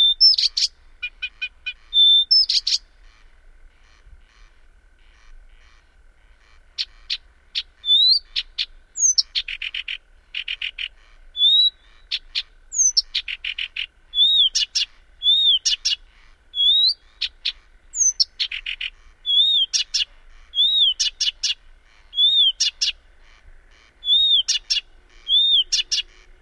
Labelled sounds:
Blyth's Reed Warbler (Acrocephalus dumetorum)
- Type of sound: song